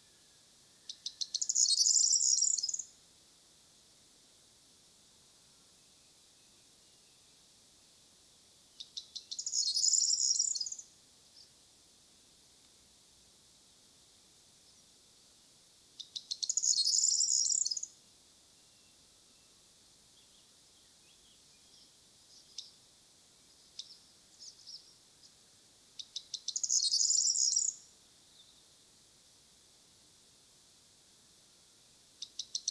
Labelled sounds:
Corn Bunting (Emberiza calandra)
- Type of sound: song